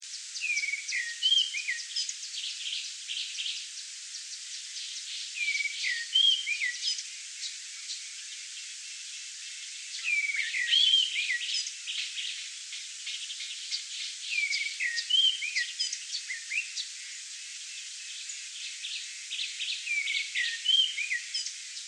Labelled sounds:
Abyssinian Thrush (Turdus abyssinicus)
- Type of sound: song
- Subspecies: nyikae
- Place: Luwalo-area, Ndundulu forest, Udzungwa Mts., Tanzania
- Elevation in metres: 1880
- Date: 2007-02-23 06:53
- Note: Song, another variant, this where each sequence ends in a high pitch ('iii'). The file name states this is a olive thrush - well since the taxonomy have moved the subspecies to another species – the T. abyssinicus